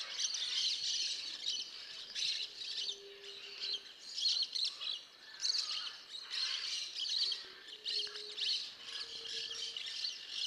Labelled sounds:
Cliff Parakeet (Myiopsitta luchsi)
- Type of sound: call